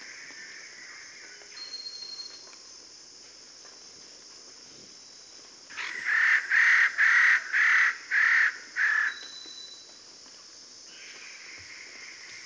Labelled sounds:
Standardwing (Semioptera wallacii)
- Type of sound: song